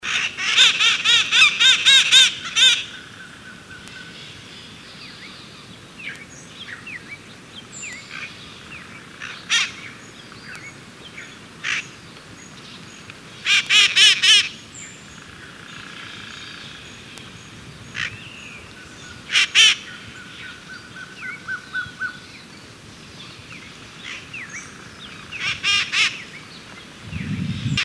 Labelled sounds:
Red-masked Parakeet (Psittacara erythrogenys)
- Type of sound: flight call
- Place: Manabí: Río Ayampe, Ecuador
- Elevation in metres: 25
- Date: 1990-12-30 7:20